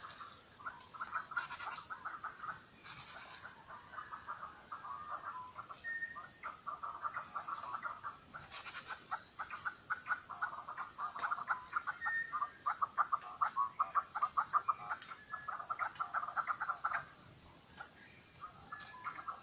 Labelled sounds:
Song Wren (Cyphorhinus phaeocephalus)